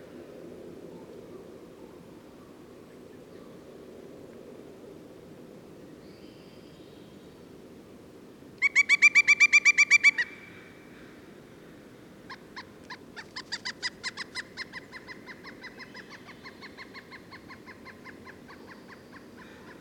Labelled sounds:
Pileated Woodpecker (Dryocopus pileatus)